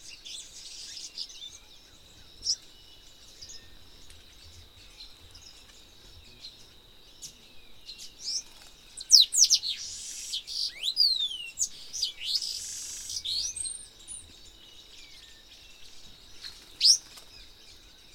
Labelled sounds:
Baglafecht Weaver (Ploceus baglafecht)
- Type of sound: song